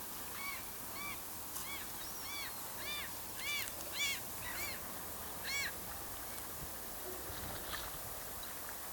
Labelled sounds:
Common Gull (Larus canus)
- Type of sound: flight call
- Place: Estuário do Âncora, Caminha, Viana do Castelo, Portugal
- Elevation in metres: 0
- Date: 2022-01-30 13:40